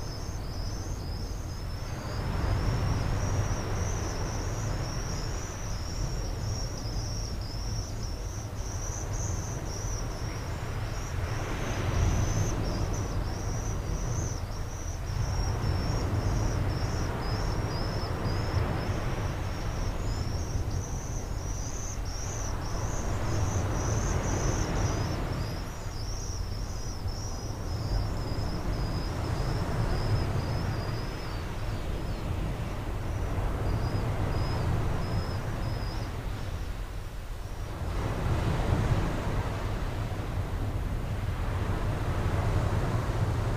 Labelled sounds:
White-rumped Swift (Apus caffer)